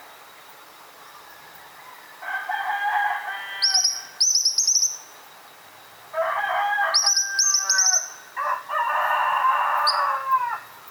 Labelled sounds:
Tropical Kingbird (Tyrannus melancholicus)
- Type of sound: song